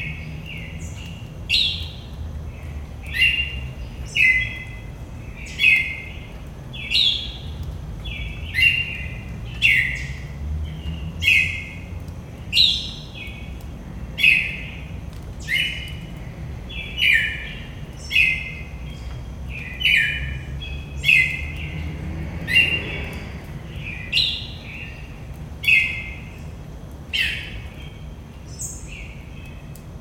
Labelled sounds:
Red-legged Thrush (Turdus plumbeus)
- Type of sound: song